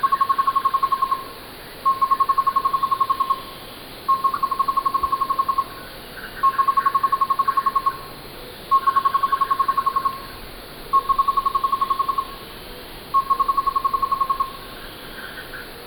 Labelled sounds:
Yellow-rumped Tinkerbird (Pogoniulus bilineatus)
- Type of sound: song